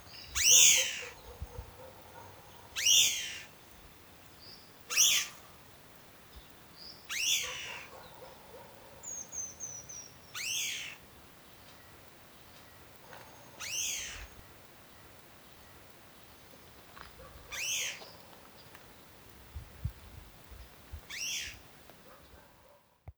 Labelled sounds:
Tufted Antshrike (Mackenziaena severa)
- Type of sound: alarm call
- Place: Estrada Cruzeiro-Brejal km 7, Teresópolis, Rio de Janeiro, Brazil
- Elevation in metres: 900
- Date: 2022-08-13 08:50